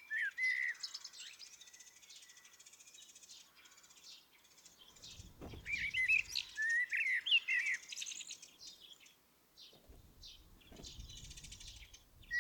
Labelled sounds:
Common Blackbird (Turdus merula)
- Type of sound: song